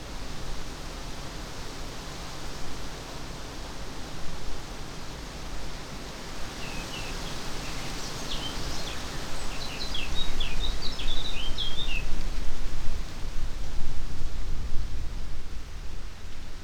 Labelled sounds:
Eurasian Blackcap (Sylvia atricapilla)